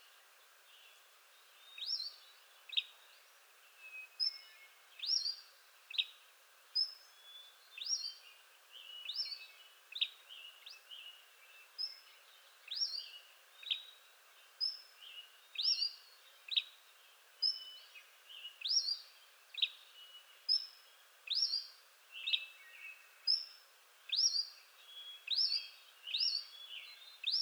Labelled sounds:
Cordilleran Flycatcher (Empidonax occidentalis)
- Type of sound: dawn song